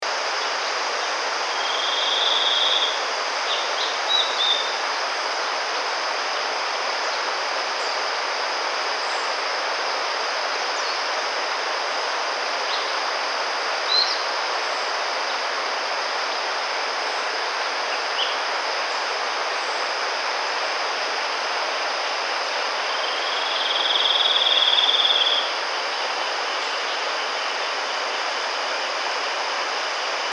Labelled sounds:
White-breasted Babbler (Stachyris grammiceps)
- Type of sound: song
- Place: Gunung Halimun National Park, Java, Indonesia
- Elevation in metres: 1000
- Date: 2012-11-03